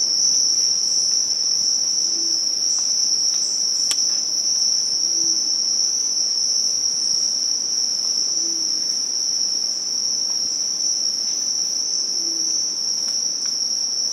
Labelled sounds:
White-throated Quail-Dove (Zentrygon frenata)
- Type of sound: song